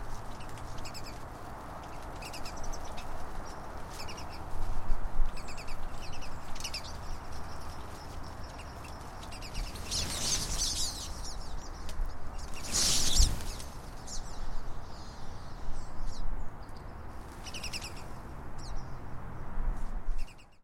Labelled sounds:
Pine Siskin (Spinus pinus)
- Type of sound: call